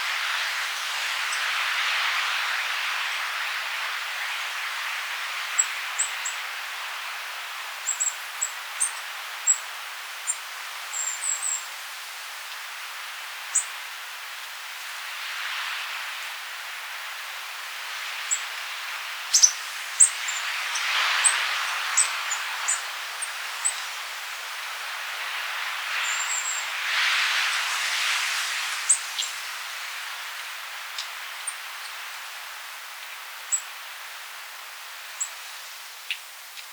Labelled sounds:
Coal Tit (Periparus ater)